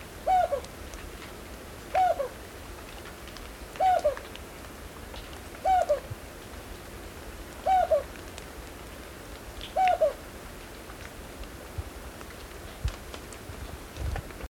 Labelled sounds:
Jocotoco Antpitta (Grallaria ridgelyi)